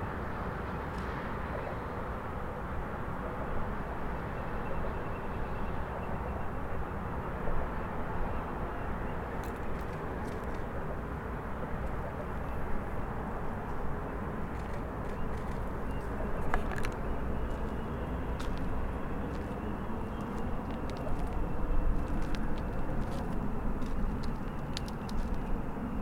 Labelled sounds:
Yellow-crowned Night Heron (Nyctanassa violacea)
- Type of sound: call